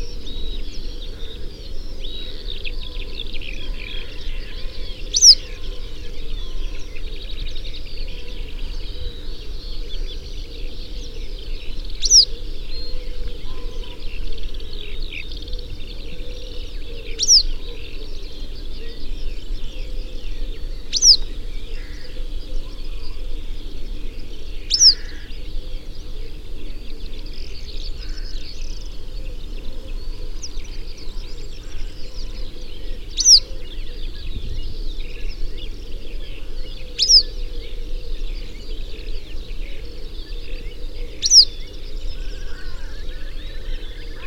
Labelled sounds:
Western Yellow Wagtail (Motacilla flava)
- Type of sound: call